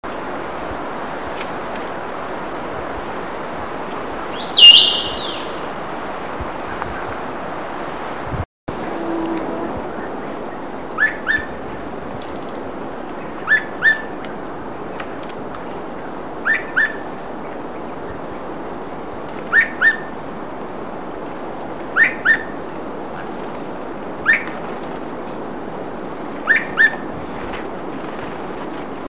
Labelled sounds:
Dusky Piha (Lipaugus fuscocinereus)
- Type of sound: call, calls (2 types)
- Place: Rio Blanco, Majaz Mine, Piura, Peru
- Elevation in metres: 2600
- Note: score for 1st call; second part is Scytalopus latrans